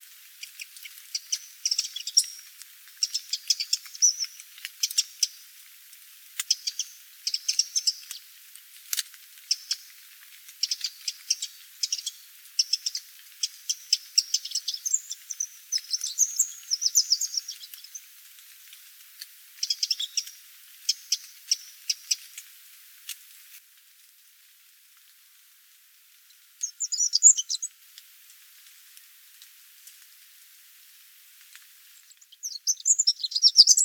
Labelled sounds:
Eurasian Wren (Troglodytes troglodytes)
- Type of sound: call, song
- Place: Michelbouch, Redange, Diekirch, Luxembourg
- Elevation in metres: 360
- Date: 2013-09-07 07:00